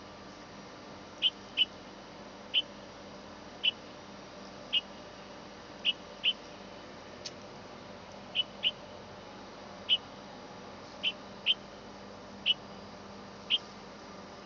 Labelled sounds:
Red-vented Bulbul (Pycnonotus cafer)